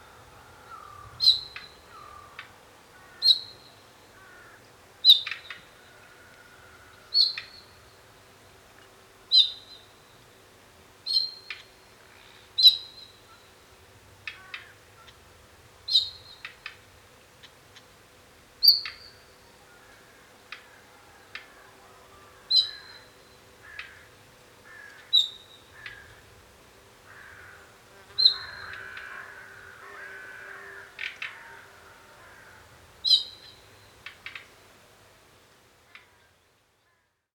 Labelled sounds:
Common Nightingale (Luscinia megarhynchos)
- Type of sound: call